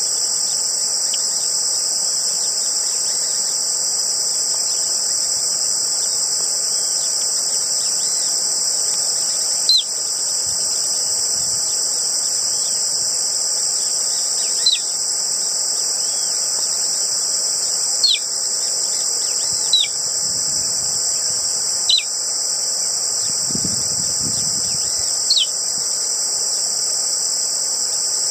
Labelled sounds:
Rufous-sided Crake (Laterallus melanophaius)
- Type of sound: call